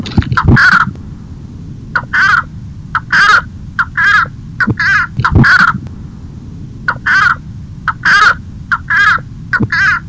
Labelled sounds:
White-bellied Bustard (Eupodotis senegalensis)
- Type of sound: flight call
- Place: Humansdorp, Western District, Eastern Cape, South Africa
- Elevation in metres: 260
- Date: 2017-04-23 15:39
- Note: Afrikaans name: Witpenskorhaan